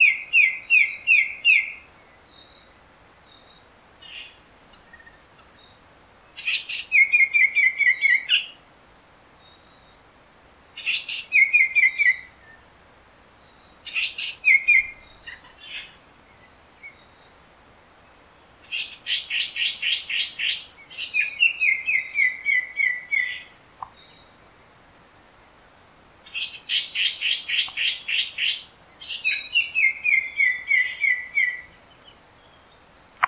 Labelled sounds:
Penan Bulbul (Alophoixus ruficrissus)
- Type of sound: call, song
- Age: adult
- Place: Liwagu River trail, Mount Kinabalu, Sabah, Borneo, Malaysia
- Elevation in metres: 1700
- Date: 2020-03-13 07:11